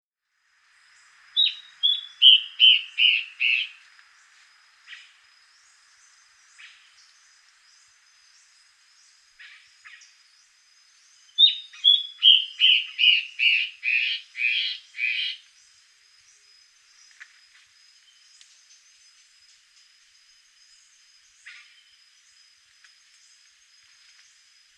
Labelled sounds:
Yellow-browed Antbird (Hypocnemis hypoxantha)
- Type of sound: song
- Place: Allpahuayo - Mishana Reserve, Loreto, Peru
- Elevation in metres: 120
- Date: 2010-07-20 6:15